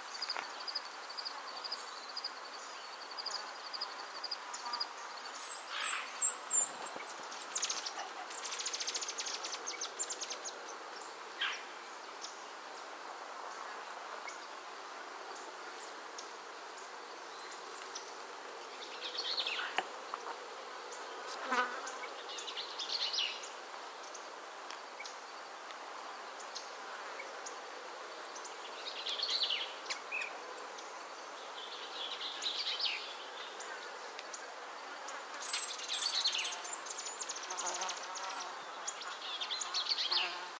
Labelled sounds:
Rufous-crowned Sparrow (Aimophila ruficeps)
- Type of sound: chatter duet